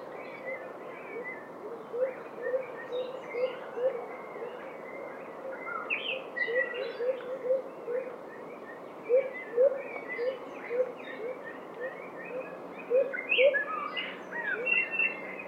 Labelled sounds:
Blue-capped Motmot (Momotus coeruliceps)
- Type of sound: call